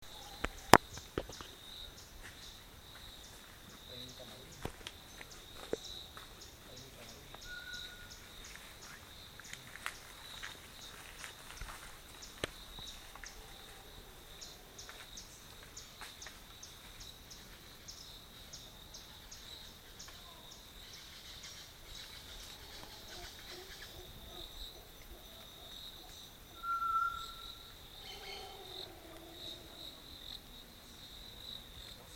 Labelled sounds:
Thicket Tinamou (Crypturellus cinnamomeus)
- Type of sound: song
- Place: El Tanque Rojo, Laguna de Apoyo, Departamento de Masaya, Nicaragua
- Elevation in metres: 100
- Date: 2017-09-23 06:30
- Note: Counter calling tinamous. One calls at 0:07 from a fair distance, and another responds from nearby at 0:27